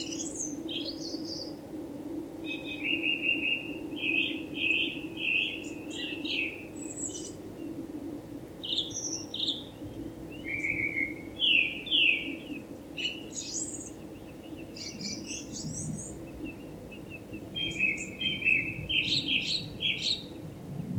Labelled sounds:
Song Thrush (Turdus philomelos)
- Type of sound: song